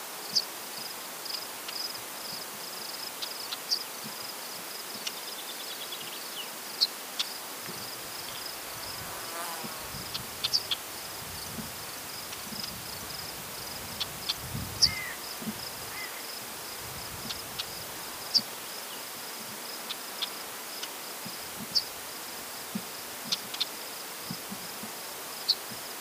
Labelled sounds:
Yellowhammer (Emberiza citrinella)
- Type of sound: call
- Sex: male
- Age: adult
- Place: La Jacetania (near Borau), Huesca, Aragón, Spain
- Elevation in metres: 1900
- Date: 2020-07-18 21:30